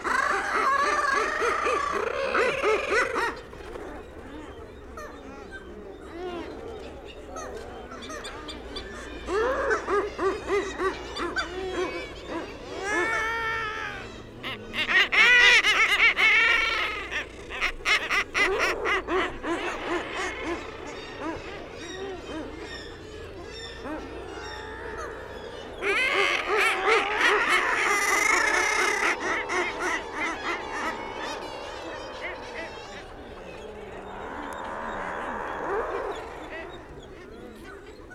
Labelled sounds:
Common Murre (Uria aalge)
- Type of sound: call